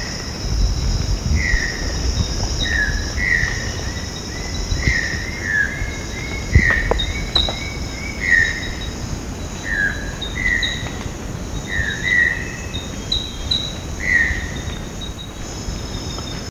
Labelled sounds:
Channel-billed Toucan (Ramphastos vitellinus)
- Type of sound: song